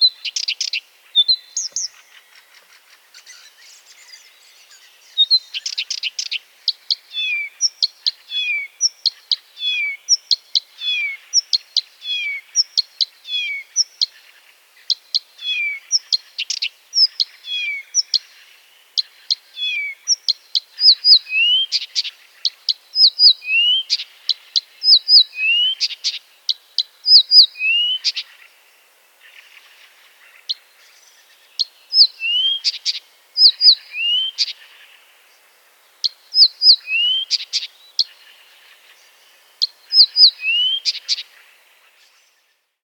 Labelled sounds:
Blyth's Reed Warbler (Acrocephalus dumetorum)
- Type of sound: song